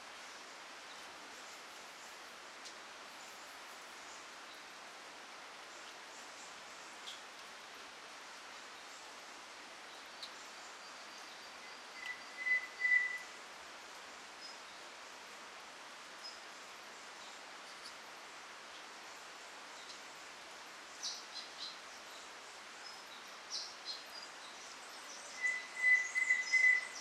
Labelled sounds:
Black Pitohui (Melanorectes nigrescens)
- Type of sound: call